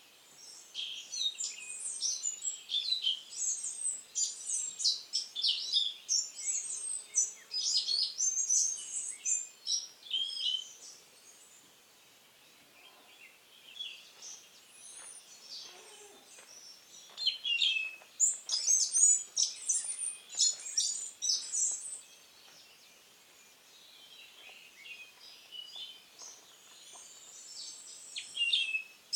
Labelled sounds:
Andean Slaty Thrush (Turdus nigriceps)
- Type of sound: call